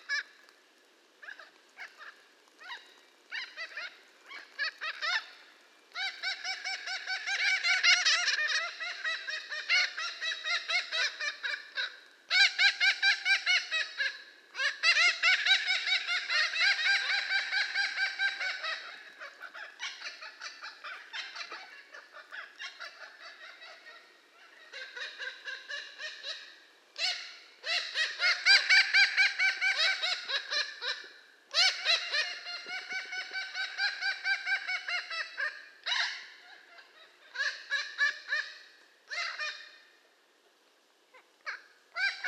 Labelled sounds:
Thick-billed Parrot (Rhynchopsitta pachyrhyncha)
- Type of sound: call